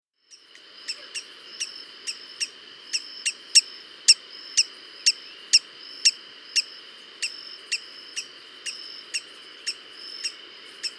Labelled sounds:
White-bellied Mountaingem (Lampornis hemileucus)
- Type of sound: call
- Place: area around Kiri lodge near Tapantí NP, Cartago, Costa Rica
- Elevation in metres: 1200
- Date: 2010-03-15 17:35